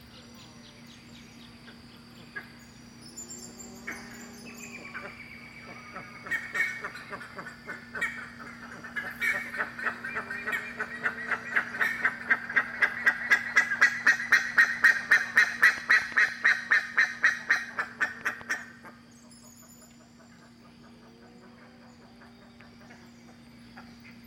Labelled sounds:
Buff-necked Ibis (Theristicus caudatus)
- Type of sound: song
- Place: Modulos de Apure, Venezuela
- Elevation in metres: 90
- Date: 2008-04-30 00:00